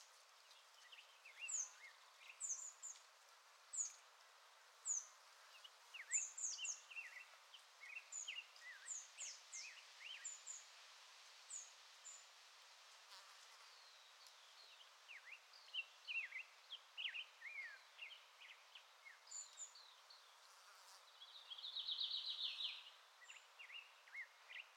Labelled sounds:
Painted Whitestart (Myioborus pictus)